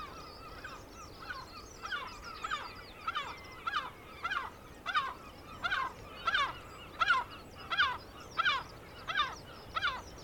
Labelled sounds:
European Herring Gull (Larus argentatus)